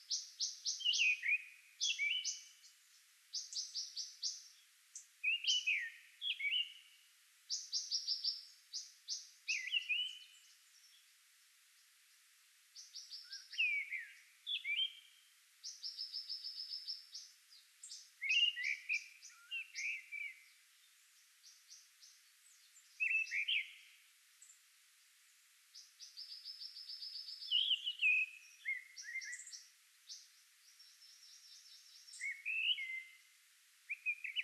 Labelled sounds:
Chinese Thrush (Turdus mupinensis)
- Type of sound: song